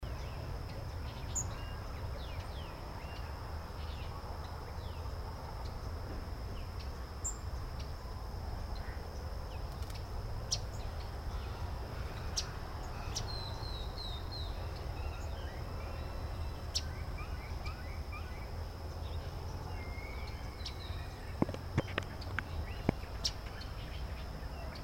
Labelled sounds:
Ovenbird (Seiurus aurocapilla)
- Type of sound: call
- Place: El Tizatillo, near Tegucigalpa, Honduras
- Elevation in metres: 1300
- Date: 2015-10-10 09:00